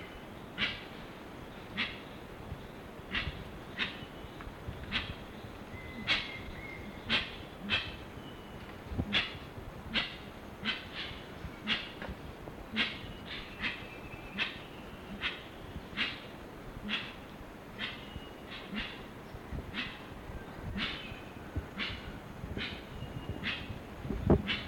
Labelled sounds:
Grey-winged Trumpeter (Psophia crepitans)